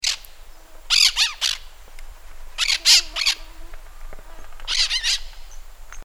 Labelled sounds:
Peach-fronted Parakeet (Eupsittula aurea)
- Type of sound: canto de voo
- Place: Área 2 - Consultoria Terracal, Guadalupe-PI, Piauí, Brazil
- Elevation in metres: 155
- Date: 2015-03-12 17:00